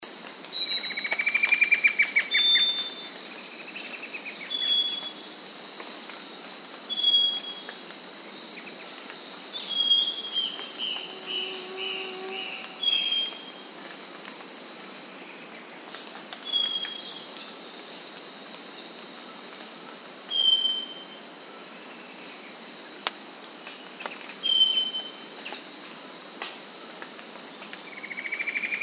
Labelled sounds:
Ancient Antwren (Herpsilochmus gentryi)
- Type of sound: song
- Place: Tierra Blanca, Loreto, Peru
- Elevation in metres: 150
- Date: 2008-05-14 07:44
- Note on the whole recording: Pair in a mixed canopy flock